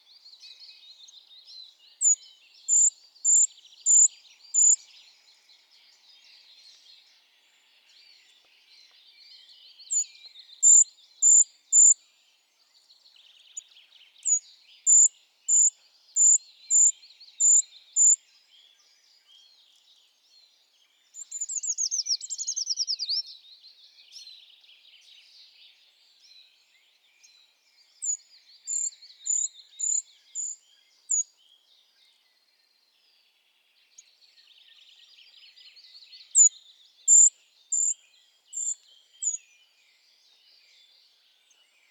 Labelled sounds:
Eurasian Treecreeper (Certhia familiaris)